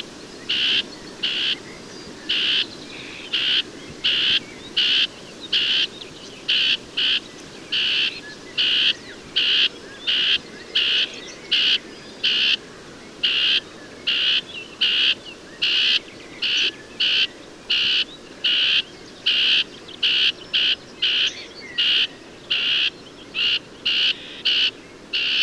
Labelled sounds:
Common Whitethroat (Curruca communis)
- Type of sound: call